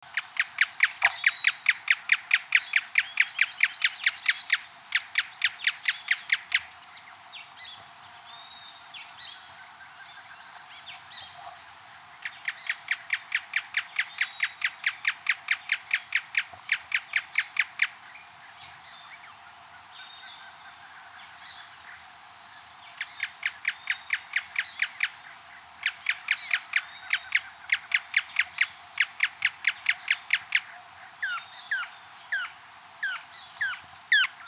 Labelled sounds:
Serra Antwren (Formicivora serrana)
- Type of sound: call, song
- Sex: female, male
- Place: Carlos Chagas, Minas Gerais, Brazil
- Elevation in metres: 280
- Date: 2019-08-27 05:30
- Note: FCF 2738